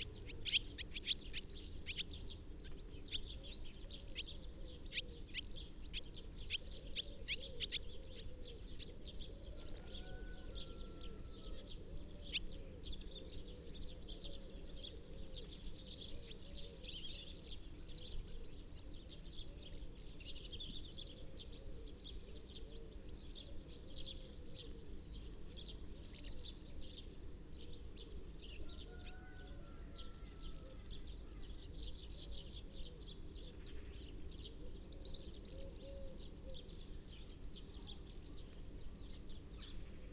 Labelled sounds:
Barn Swallow (Hirundo rustica)